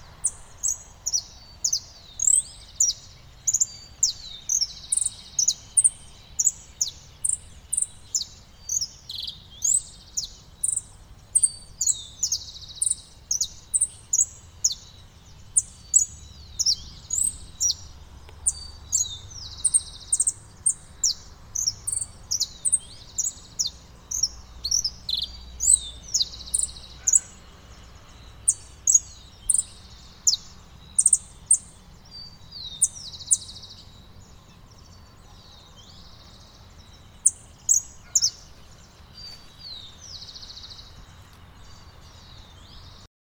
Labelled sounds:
Saffron Finch (Sicalis flaveola)
- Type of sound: Song